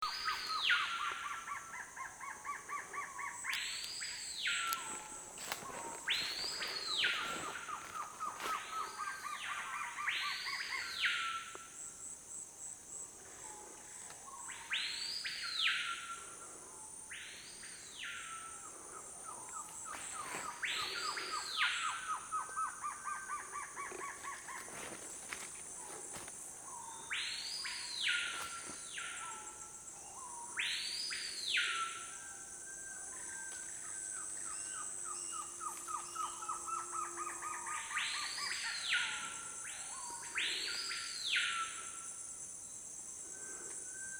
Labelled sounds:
Screaming Piha (Lipaugus vociferans)
- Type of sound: song
- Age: adult
- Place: Leticia, Amazonas, Colombia
- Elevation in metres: 100
- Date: 2020-08-30 14:00
- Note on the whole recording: El ave fue encontrada perchada a la altura del dosel en un árbol de Abarco, en el trayecto medio del sendero (trocha) a la Quebrada Sufragio, área de tierra firme (Tierra alta), en la zona rural de la ciudad de Leticia, Amazonas